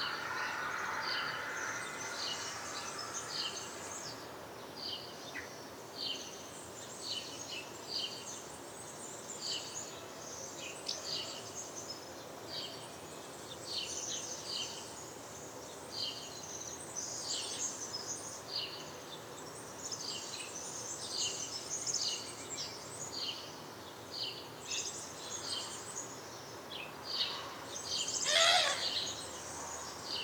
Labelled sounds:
European Serin (Serinus serinus)
- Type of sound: song